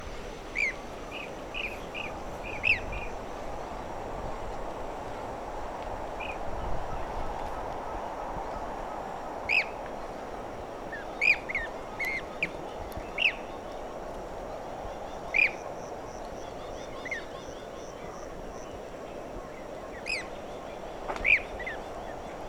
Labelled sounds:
Blue-cheeked Bee-eater (Merops persicus)
- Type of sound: flight call
- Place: St Lucia, South Africa
- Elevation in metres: 20
- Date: 2014-04-14 07:00